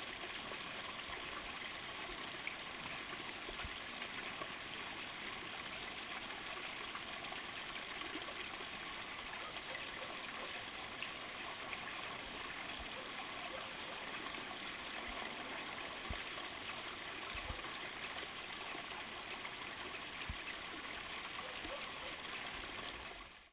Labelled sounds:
Dunnock (Prunella modularis)
- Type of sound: call